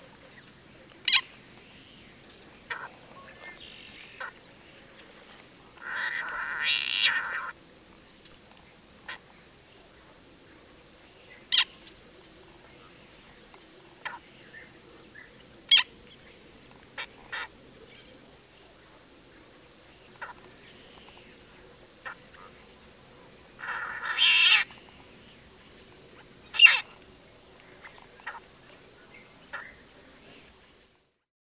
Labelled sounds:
Tricolored Blackbird (Agelaius tricolor)
- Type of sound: song